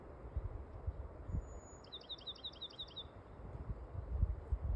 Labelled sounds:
Bachman's Sparrow (Peucaea aestivalis)
- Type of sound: song
- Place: Archbold Biological Station, Highlands County, Florida, United States
- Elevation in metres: 40
- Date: 2022-03-21